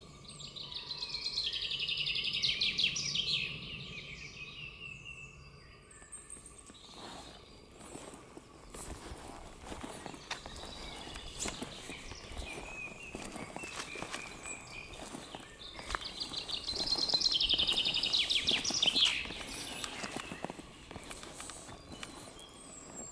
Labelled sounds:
Eurasian Blackcap (Sylvia atricapilla)
- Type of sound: aberrant, call, song
- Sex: male
- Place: Schipborg, Aa en Hunze, Drenthe, Netherlands
- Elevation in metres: 10
- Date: 2018-04-21 17:52
- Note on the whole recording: Pyu, pyu, pyu, pyu-call. Same as last year a 100meters further southeast in the same forest. (Sound added too) Conclusion then was that it is an aberrant Blackcap..similar to a sound i found here i think...but can't trace it. Hope to hear if you think it is Blackcap or something else. cheers Gerben